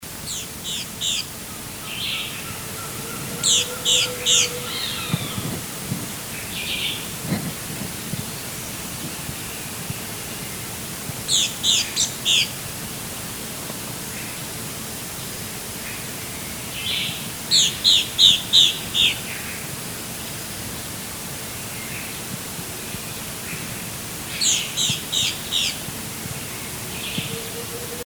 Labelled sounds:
Star-throated Antwren (Rhopias gularis)
- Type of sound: song
- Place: Piedade, São Paulo state, Brazil
- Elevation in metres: 781
- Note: espontaneous vocalization